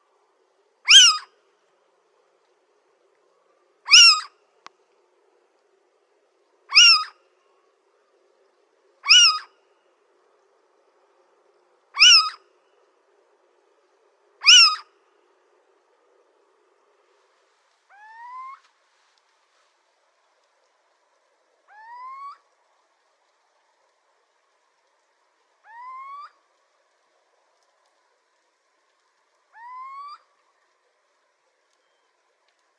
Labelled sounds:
Little Owl (Athene noctua)